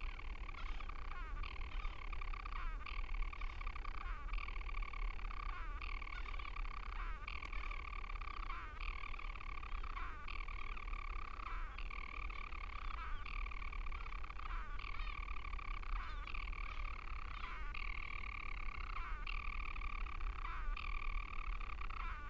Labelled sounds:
European Storm Petrel (Hydrobates pelagicus)
- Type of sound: song